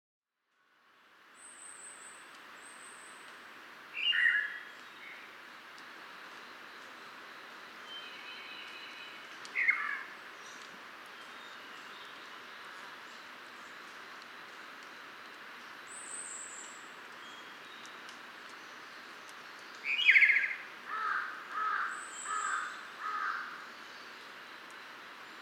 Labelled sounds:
Amami Thrush (Zoothera major)
- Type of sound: song
- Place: Amami forest, south-east part of Amami, Japan
- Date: 2015-05-30 8:00